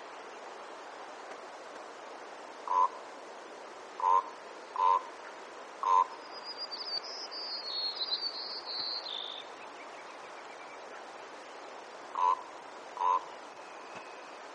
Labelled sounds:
Northern Raven (Corvus corax)
- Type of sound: call